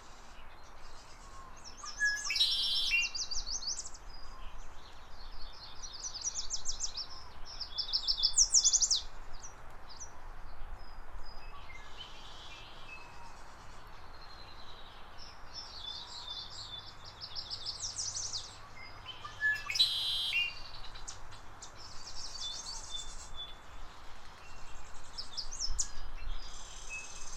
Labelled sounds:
American Yellow Warbler (Setophaga aestiva)